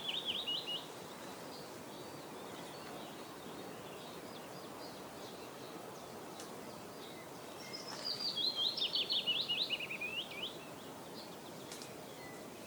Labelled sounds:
Willow Warbler (Phylloscopus trochilus)
- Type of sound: song